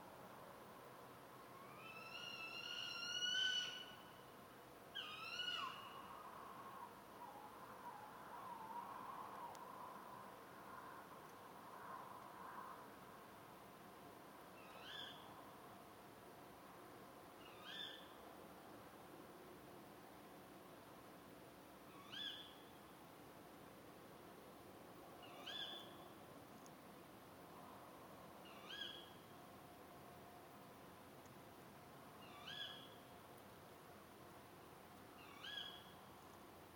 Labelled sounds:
Tawny Owl (Strix aluco)
- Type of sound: call
- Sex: female
- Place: Chérancé, Sarthe, Pays de la Loire, France
- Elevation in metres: 100
- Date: 2019-11-08 00:30